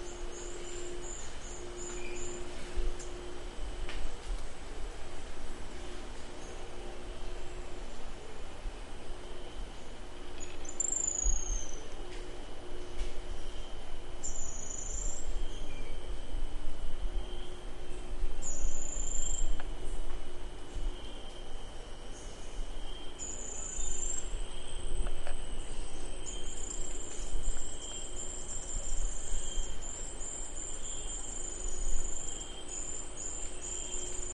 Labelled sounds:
Golden-crowned Spadebill (Platyrinchus coronatus)
- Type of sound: song